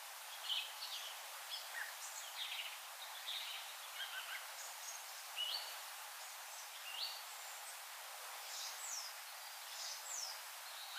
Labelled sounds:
Song Thrush (Turdus philomelos)